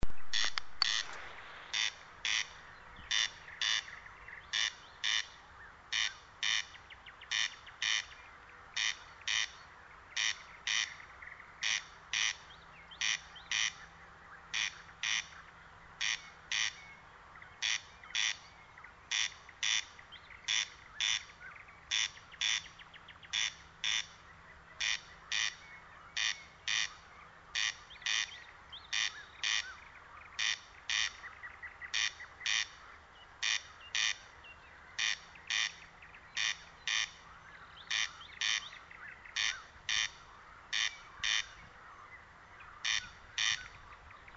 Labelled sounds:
Corn Crake (Crex crex)
- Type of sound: song
- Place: Novocheboksarsk, gorod Novocheboksarsk, Chuvashia, Russian Federation
- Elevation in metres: 60
- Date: 2013-05-12 00:00